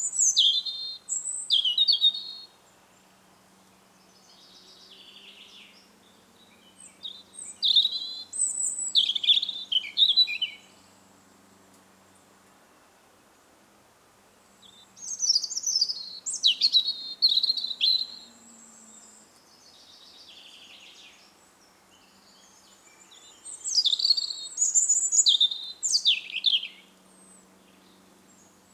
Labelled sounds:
European Robin (Erithacus rubecula)
- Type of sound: song